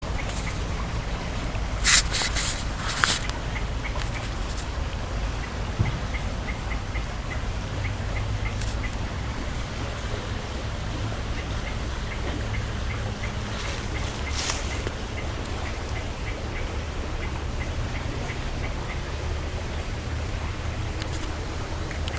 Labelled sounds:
Henna-capped Foliage-gleaner (Clibanornis rectirostris)
- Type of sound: song
- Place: Iporá, State of Goiás, Brazil
- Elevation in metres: 600
- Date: 2022-07-13 07:53
- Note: In a gallery forest at the Royal Road. I thank Alexandre Gabriel Franchin to the species identification